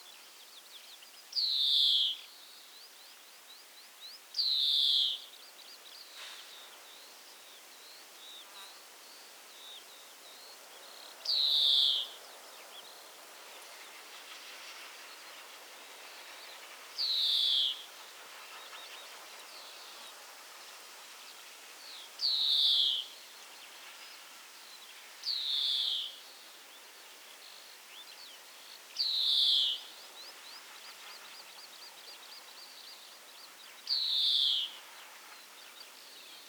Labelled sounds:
European Greenfinch (Chloris chloris)
- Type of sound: song
- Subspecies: chloris
- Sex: male
- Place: Hermonville, Marne, Grand Est, France
- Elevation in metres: 200
- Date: 2019-06-22 15:00
- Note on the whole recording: Bird singing from the top of a tall tree in the orchard of a farm. Background noise: farming operations, wind Distance: <20m Equipment: Tascam DR-100mkIII + Sennheiser ME66/K6 + Rycote Super Softie Edits: -6dB high-pass filter at 2600Hz